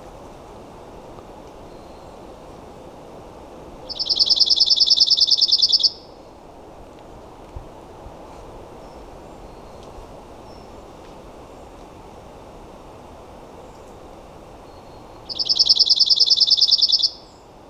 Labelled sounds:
Cirl Bunting (Emberiza cirlus)
- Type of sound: song